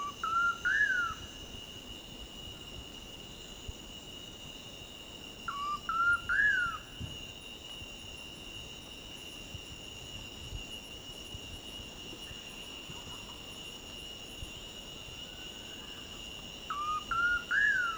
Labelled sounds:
Choco Poorwill (Nyctiphrynus rosenbergi)
- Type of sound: song